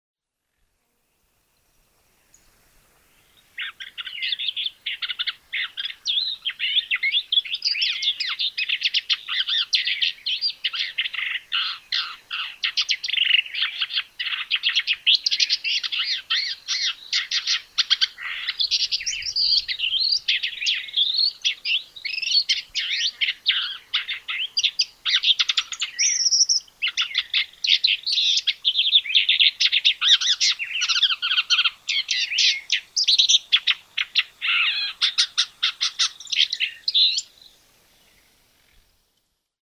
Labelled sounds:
White-banded Mockingbird (Mimus triurus)
- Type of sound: song
- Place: Bajos Submeridionales (Estancia Isleta Linda)_San Bernardo, Departamento 9 de Julio, Santa Fe, Argentina
- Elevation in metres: 9